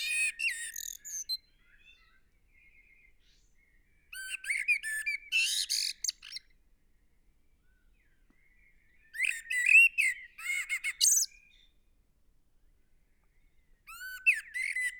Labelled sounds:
Common Blackbird (Turdus merula)
- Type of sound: song